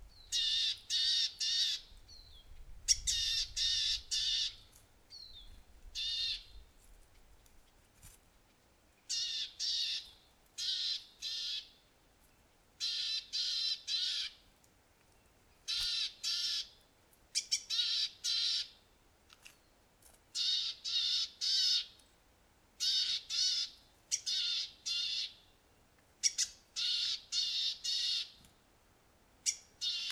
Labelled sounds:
Willow Tit (Poecile montanus)
- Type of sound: call